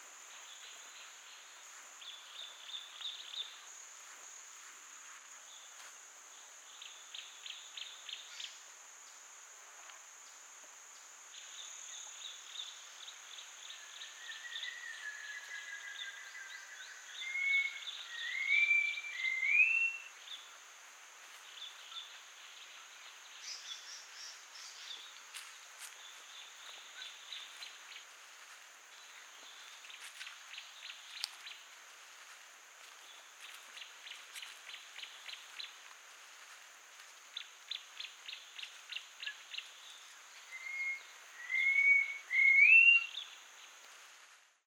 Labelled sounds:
Fraser's Rufous Thrush (Stizorhina fraseri)
- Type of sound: song